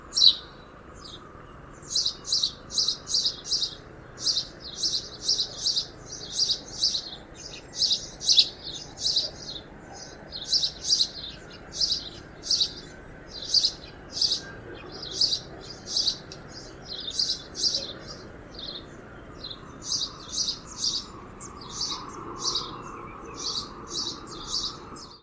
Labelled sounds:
House Sparrow (Passer domesticus)
- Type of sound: call
- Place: Miradouro do Vale do Cávado, Braga, Portugal
- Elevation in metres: 180
- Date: 2023-06-27 11:37